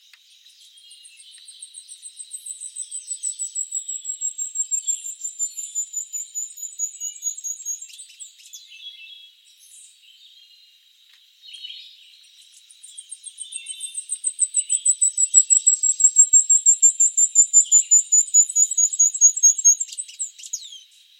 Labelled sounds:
Indigo Flowerpiercer (Diglossa indigotica)
- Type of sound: song
- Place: Las Tangaras, Choco, Colombia
- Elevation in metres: 1700
- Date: 2017-01-10 08:30